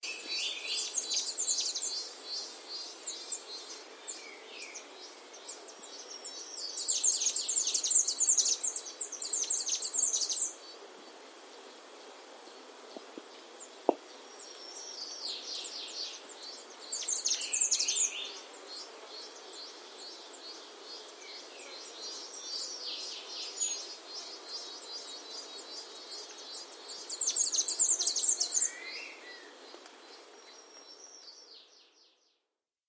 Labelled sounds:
Burnished-buff Tanager (Stilpnia cayana)
- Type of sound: song
- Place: Serra do Cipo, Minas Gerais, Brazil
- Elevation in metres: 950
- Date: 2016-09-29 10:00